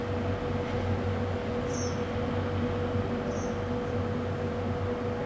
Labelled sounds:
European Pied Flycatcher (Ficedula hypoleuca)
- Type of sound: nocturnal flight call
- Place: Castelnau-le-Lez, Hérault, Occitanie, France
- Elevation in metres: 40
- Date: 2020-09-15 01:00